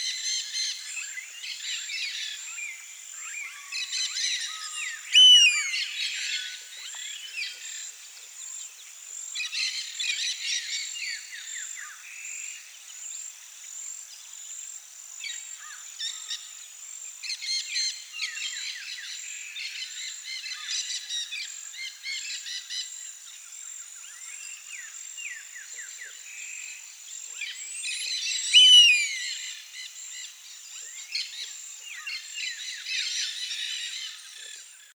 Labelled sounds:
Grey-lined Hawk (Buteo nitidus)
- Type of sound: call